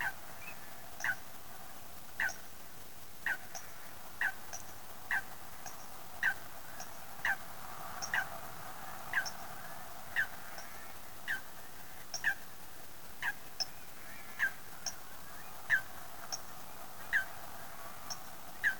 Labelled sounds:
Eurasian Coot (Fulica atra)